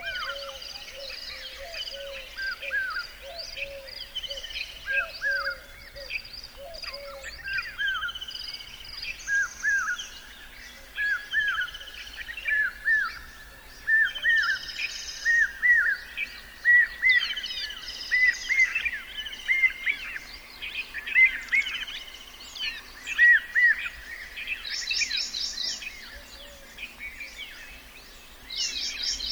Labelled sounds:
Large Hawk-Cuckoo (Hierococcyx sparverioides)
- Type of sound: song